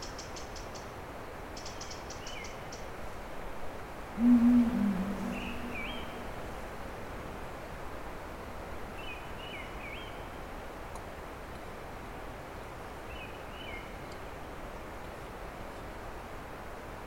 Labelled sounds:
Blakiston's Fish Owl (Bubo blakistoni)
- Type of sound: call